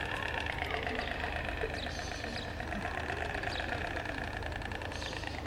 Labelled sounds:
White Stork (Ciconia ciconia)
- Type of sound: drumming
- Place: Colegios-Pza.Rodríguez Marín (near Alcalá de Henares), Madrid, Comunidad de Madrid, Spain
- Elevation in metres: 600
- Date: 2022-06-04 09:30